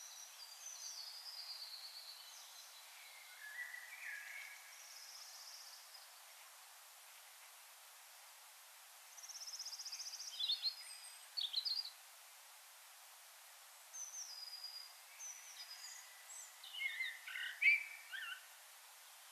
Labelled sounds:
Common Blackbird (Turdus merula)
- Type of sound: song